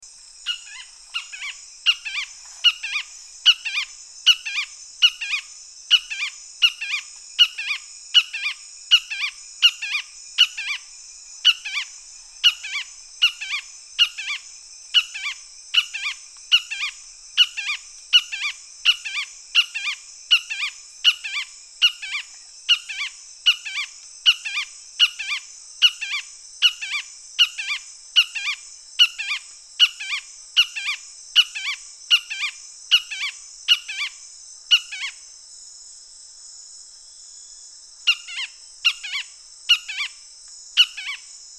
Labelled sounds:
Ruddy Spinetail (Synallaxis rutilans)
- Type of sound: song
- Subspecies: amazonica
- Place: Explorer's Inn, Tambopata, Peru
- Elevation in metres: 150
- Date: 2011-04-09 17:00
- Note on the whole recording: in response to playback; song from a single bird